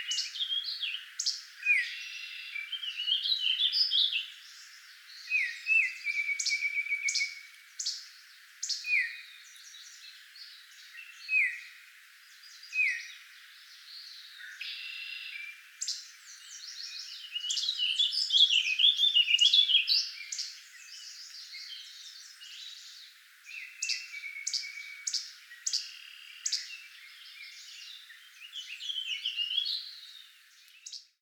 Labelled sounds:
Warbling Vireo (Vireo gilvus)
- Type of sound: song